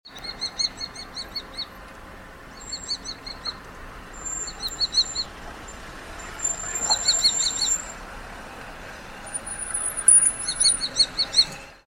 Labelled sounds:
Common Kestrel (Falco tinnunculus)
- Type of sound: call
- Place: Praia Norte, Viana do Castelo, Portugal
- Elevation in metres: 0
- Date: 2023-09-06 16:34